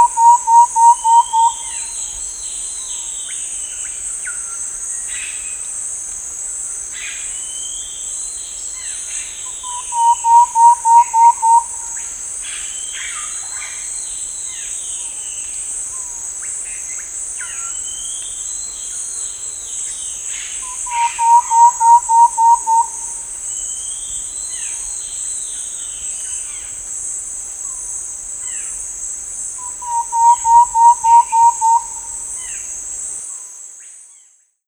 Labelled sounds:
Thrush-like Antpitta (Myrmothera campanisona)
- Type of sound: song